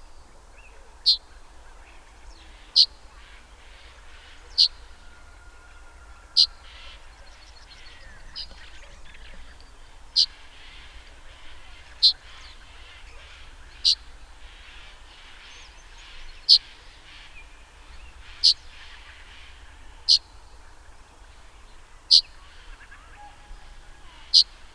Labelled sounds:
Yellowhammer (Emberiza citrinella)
- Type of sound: call